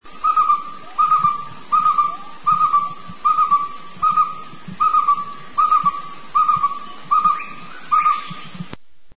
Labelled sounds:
Moustached Barbet (Psilopogon incognitus)
- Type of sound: song
- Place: Khao Yai National Park, Nakhon Ratchasima, Thailand